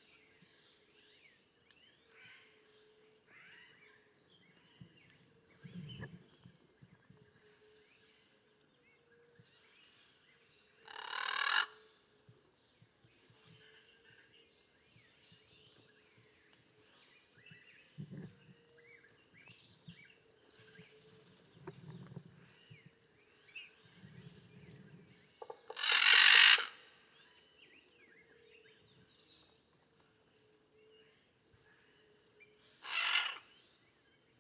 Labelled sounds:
Military Macaw (Ara militaris)
- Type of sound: call